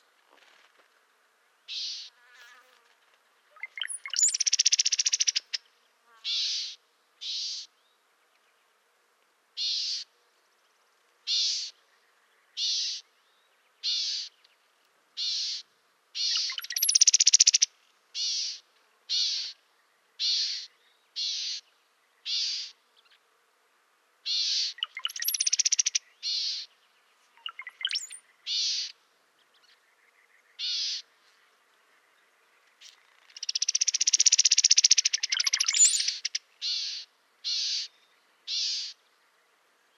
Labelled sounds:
Brown-headed Cowbird (Molothrus ater)